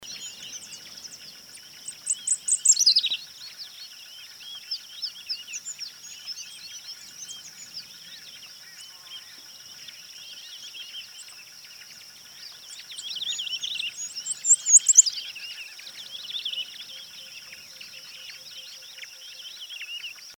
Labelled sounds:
Pink-breasted Lark (Calendulauda poecilosterna)
- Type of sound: song
- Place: Tsavo West National Park, Taita-Taveta County, Kenya
- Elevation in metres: 900
- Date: 2018-12-09 10:30